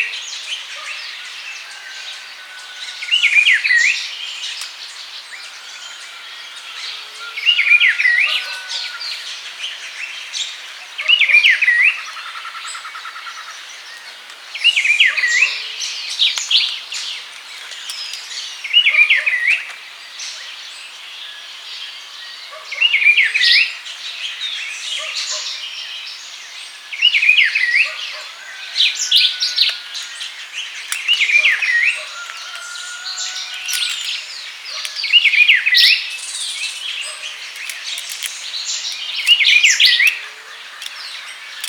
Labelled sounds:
Rufous-browed Peppershrike (Cyclarhis gujanensis)
- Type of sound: song